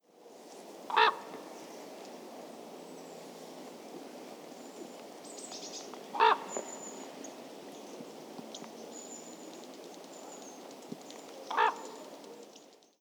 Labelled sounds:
Northern Raven (Corvus corax)
- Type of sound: flight call
- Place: Freychenet, Ariège, Occitanie, France
- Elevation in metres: 850
- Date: 2020-02-08 13:00